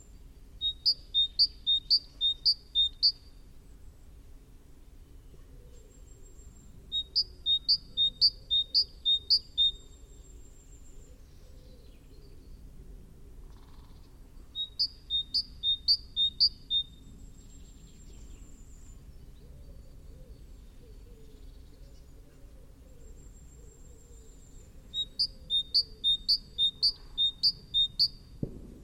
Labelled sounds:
Great Tit (Parus major)